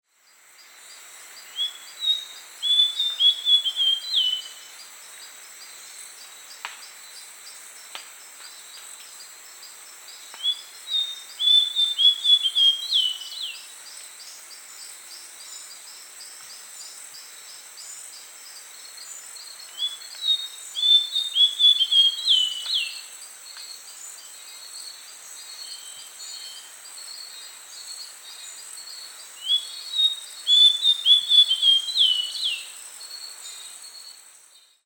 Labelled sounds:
Blue-black Grosbeak (Cyanoloxia cyanoides)
- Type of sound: song
- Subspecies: cyanoides
- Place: Esmeraldas: Awacachi Biological Corridor, Río Bogotá area, Ecuador
- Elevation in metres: 100